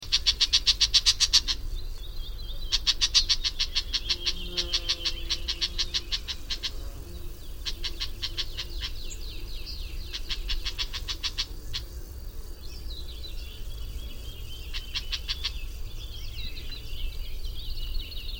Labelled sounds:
Woodchat Shrike (Lanius senator)
- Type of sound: call
- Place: Auroux, Lozère, Occitanie, France
- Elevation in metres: 1100
- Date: 2018-07-16 09:00
- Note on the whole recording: Cris entendus dans un bosquet d'arbres (épicéas principalement) en bordure de pré. Température asses chaude